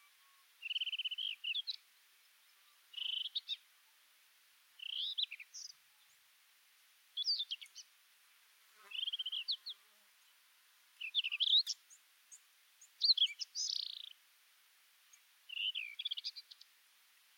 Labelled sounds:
Rufous-tailed Scrub Robin (Cercotrichas galactotes)
- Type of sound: song